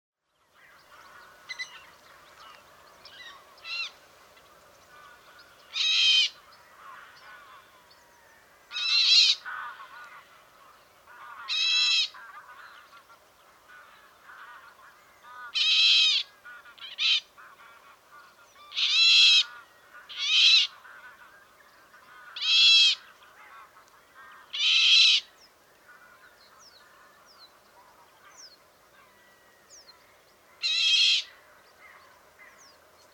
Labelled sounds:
Water Rail (Rallus aquaticus)
- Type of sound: call
- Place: Saeftinghe, Zeeland, Netherlands
- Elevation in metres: 0
- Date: 2020-11-23 10:30